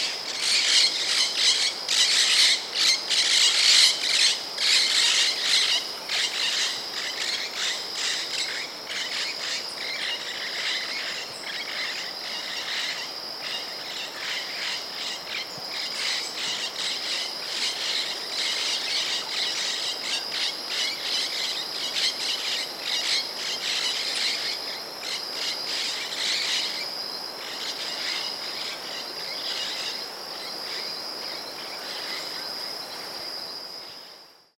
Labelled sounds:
Red-billed Parrot (Pionus sordidus)
- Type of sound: flight call